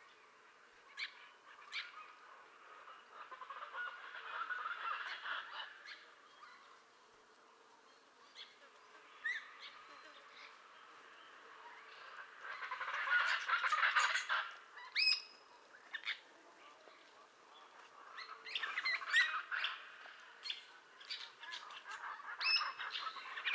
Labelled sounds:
Rufous-bellied Chachalaca (Ortalis wagleri)
- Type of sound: song